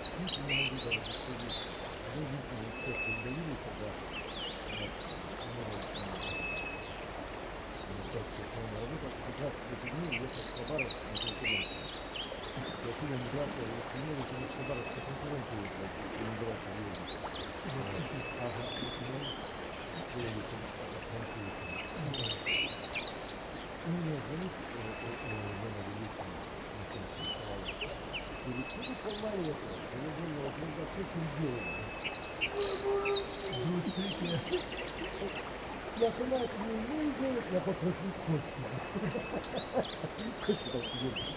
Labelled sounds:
Black-faced Bunting (Emberiza spodocephala)
- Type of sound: song